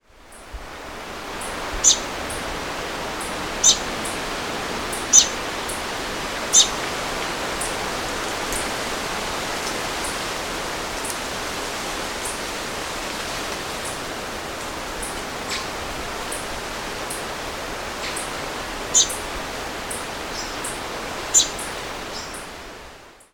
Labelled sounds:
Magnolia Warbler (Setophaga magnolia)
- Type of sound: call
- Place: Lamanai Outpost Lodge, Orange Walk, Belize
- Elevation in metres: 20
- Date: 2014-12-22 14:36